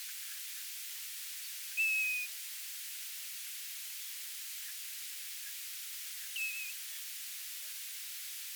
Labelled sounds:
Say's Phoebe (Sayornis saya)
- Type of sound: call
- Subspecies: saya
- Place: Tláhuac, Mexico City, Mexico
- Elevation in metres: 2200
- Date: 2020-10-04 07:30